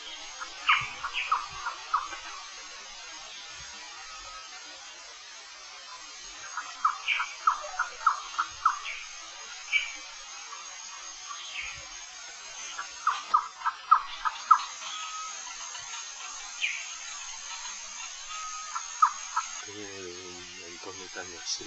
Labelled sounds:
Manu Antbird (Cercomacra manu)
- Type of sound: call, song
- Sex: female, male
- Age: adult
- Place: Camp Site Sepriato2, Cusco, coordinates-11.49, -72.47, Peru
- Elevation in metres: 400
- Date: 2007-07-21 10:30
- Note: Calls or songs of a pair of Manu Antbirds. Found along riparian woodland (with dead trees and dying Guadua bamboo) along a channel of the Río Camisea. Identified by Dan Lane